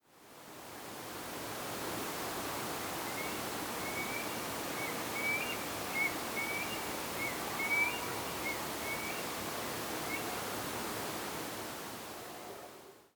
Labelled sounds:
Eurasian Stone-curlew (Burhinus oedicnemus)
- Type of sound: nocturnal flight call
- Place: Santa Maria, Mato Santo Espírito(near Tavira), Tavira, Faro, Portugal
- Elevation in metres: 30
- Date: 2020-03-12 00:18
- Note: Recorder: Zoom H1n Windscreen: Zoom WSU-1 Editing: Audacity (High-pass filter 1500Hz/6dB, sound normalized to -3dB)